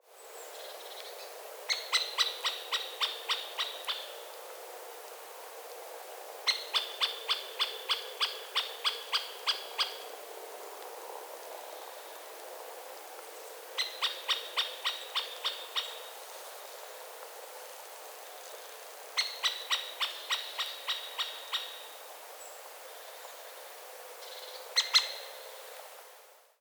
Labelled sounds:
Middle Spotted Woodpecker (Dendrocoptes medius)
- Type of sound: call
- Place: Groß-Gerau (near Stockstadt am Rhein), Darmstadt, Hessen, Germany
- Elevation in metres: 90
- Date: 2024-01-27 12:30